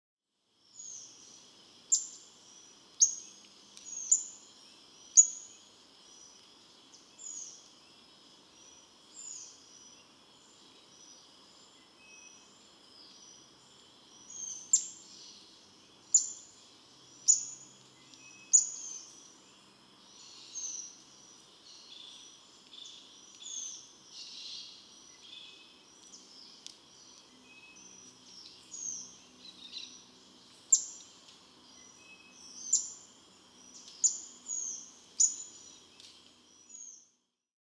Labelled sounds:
Yellow-olive Flatbill (Tolmomyias sulphurescens)
- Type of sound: song
- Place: Metropolitan Park, Panama city, Panama
- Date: 2015-02-24 6:00